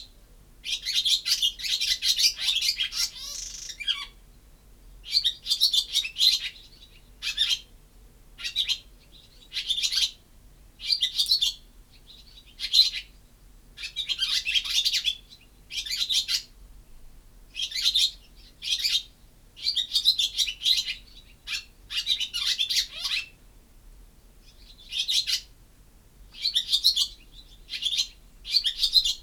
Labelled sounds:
Barn Swallow (Hirundo rustica)
- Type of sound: call